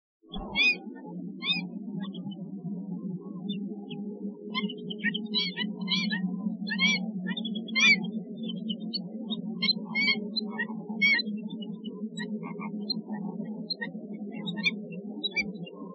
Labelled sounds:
Black-winged Stilt (Himantopus himantopus)
- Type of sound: call
- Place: Khijadiya, Jamnagar, Gujarat, India
- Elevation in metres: 10
- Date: 2023-01-06 07:29